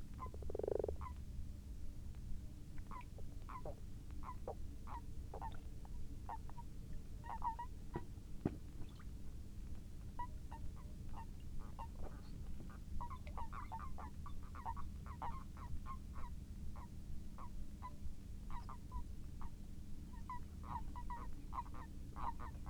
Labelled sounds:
Common Toad (Bufo bufo)
- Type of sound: advertisement call